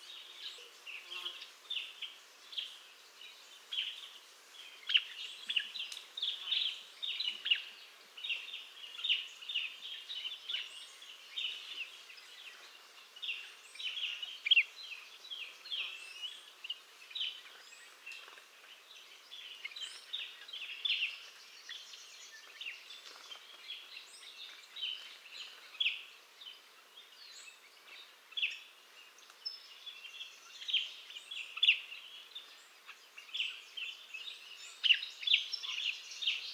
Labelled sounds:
Grey Silky-flycatcher (Ptiliogonys cinereus)
- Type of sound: call